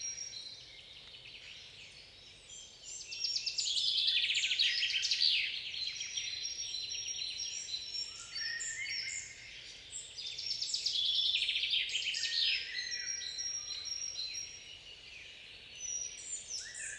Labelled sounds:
Common Chaffinch (Fringilla coelebs)
- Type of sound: song